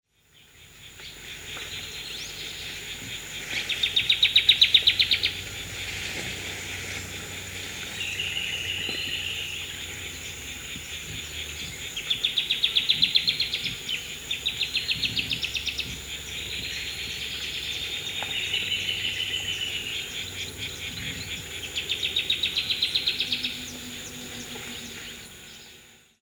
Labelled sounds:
Pacific Antwren (Myrmotherula pacifica)
- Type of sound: duet
- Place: Pichincha: S Puerto Quito, Ecuador
- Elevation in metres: 410
- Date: 1995-08-31 09:00